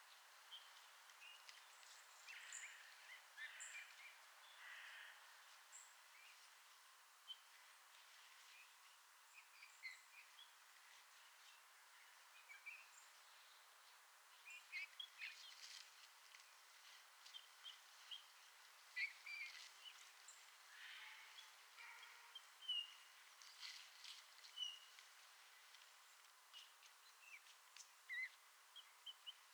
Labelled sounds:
Eurasian Bullfinch (Pyrrhula pyrrhula)